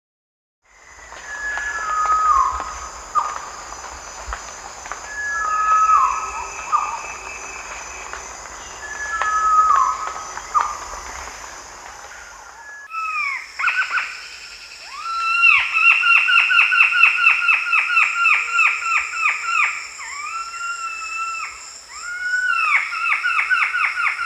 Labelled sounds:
Pavonine Quetzal (Pharomachrus pavoninus)
- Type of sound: call, song
- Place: Sabalillo, Loreto, Peru
- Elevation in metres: 100
- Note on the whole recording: various kind of calls and songs